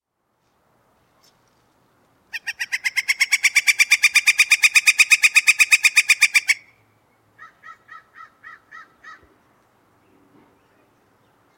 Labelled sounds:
Northern Flicker (Colaptes auratus)
- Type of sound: drumming, song
- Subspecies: red-shafted
- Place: Logan, Cache County, Utah, United States
- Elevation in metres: 1400
- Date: 2011-04-01 13:35
- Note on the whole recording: Drumming on the aluminum exhaust from my house's furnace. Natural interval